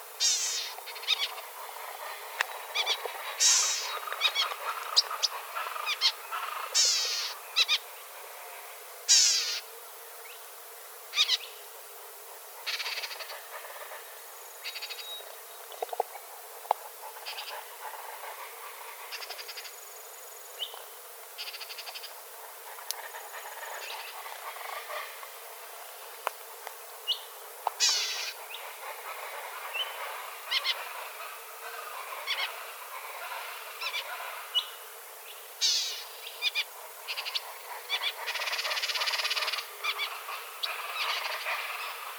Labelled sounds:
White-lored Gnatcatcher (Polioptila albiloris)